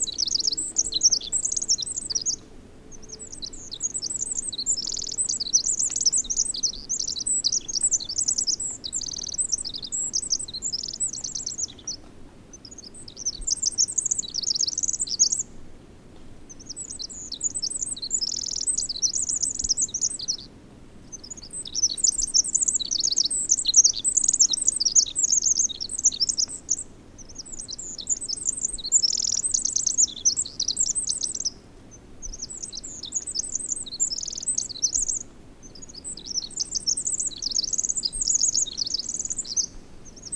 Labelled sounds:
Pacific Wren (Troglodytes pacificus)
- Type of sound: song